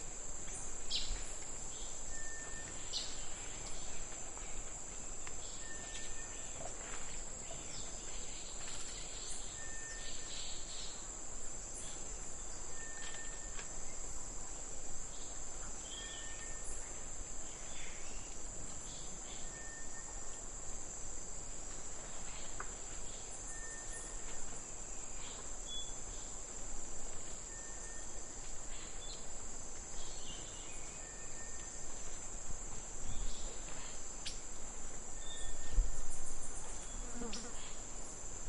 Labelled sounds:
Cinereous Tinamou (Crypturellus cinereus)
- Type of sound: song